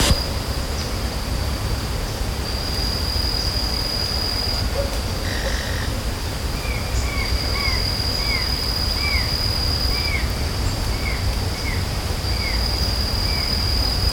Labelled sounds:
Northern Bentbill (Oncostoma cinereigulare)
- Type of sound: song
- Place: Chavarrillo, Emiliano Zapata, Veracruz, Mexico
- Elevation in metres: 1000
- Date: 2023-10-28 11:00